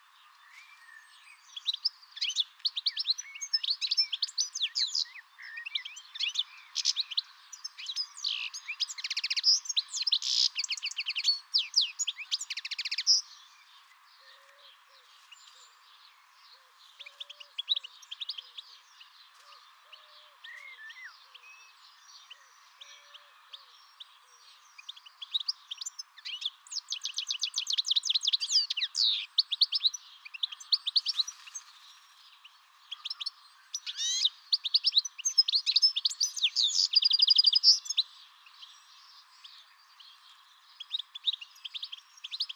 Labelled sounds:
European Goldfinch (Carduelis carduelis)